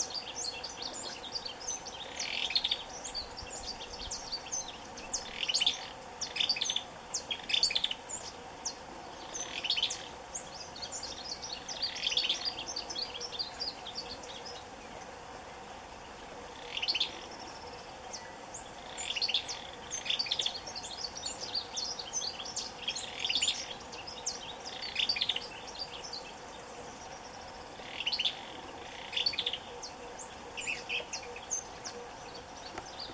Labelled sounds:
Tawny-crowned Pygmy Tyrant (Euscarthmus meloryphus)